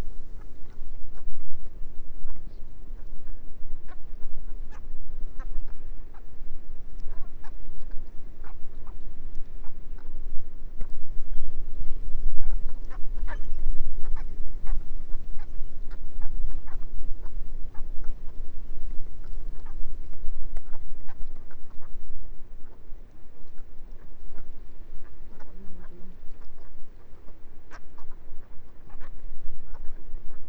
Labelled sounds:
Brant Goose (Branta bernicla)
- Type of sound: call